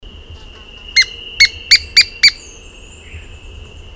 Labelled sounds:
Black-throated Tody-Tyrant (Hemitriccus granadensis)
- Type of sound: call
- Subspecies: lehmanni
- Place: road towards San Lorenzo ridge, above El Dorado, Santa Marta, Magdalena, Colombia
- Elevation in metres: 2200
- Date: 2019-05-31 08:17